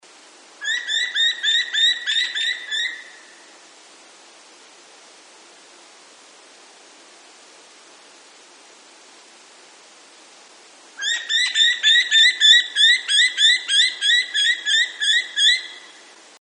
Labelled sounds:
Canada Jay (Perisoreus canadensis)
- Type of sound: call
- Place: Birch Creek, Alaska, United States
- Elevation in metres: 420
- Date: 2013-08-07 11:27